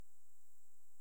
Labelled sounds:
Dark Bush-cricket (Pholidoptera griseoaptera)
- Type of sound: calling song
- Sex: male
- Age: adult
- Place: Vaals, Vijlen, Groenenweg, Netherlands
- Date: 2017-09-17 06:30